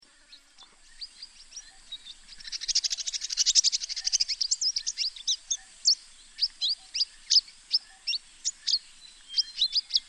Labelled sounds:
Pin-tailed Whydah (Vidua macroura)
- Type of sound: song
- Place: Mole National Park, Ghana
- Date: 2022-03-16 09:00